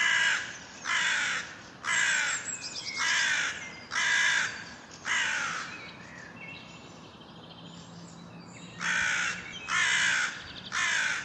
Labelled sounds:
Hooded Crow (Corvus cornix)
- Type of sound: alarm call